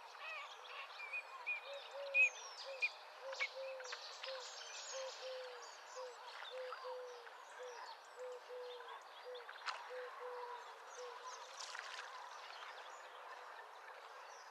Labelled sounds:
Eurasian Teal (Anas crecca)
- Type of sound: call